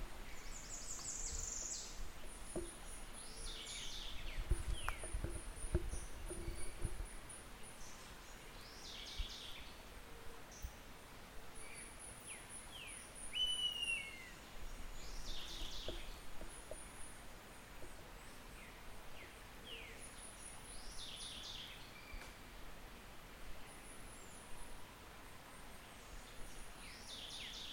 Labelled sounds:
Grey-lined Hawk (Buteo nitidus)
- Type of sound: song